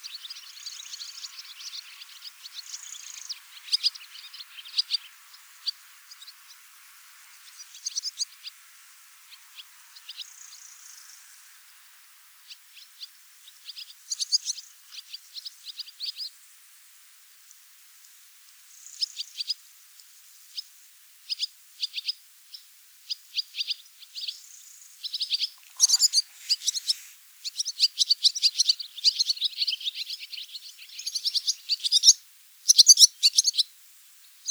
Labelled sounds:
Barn Swallow (Hirundo rustica)